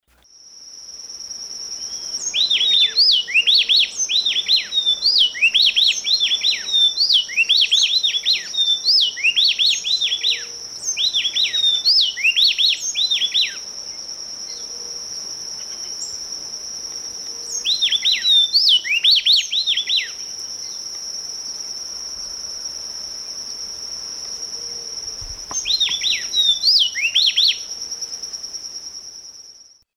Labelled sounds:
Speckle-breasted Wren (Pheugopedius sclateri)
- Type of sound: duet
- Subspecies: paucimaculatus
- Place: Loja: Macará-Zapotillo road, Ecuador
- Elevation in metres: 620